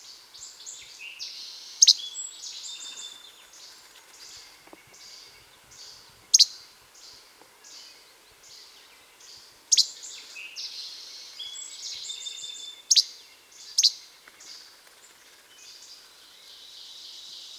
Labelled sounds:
Least Flycatcher (Empidonax minimus)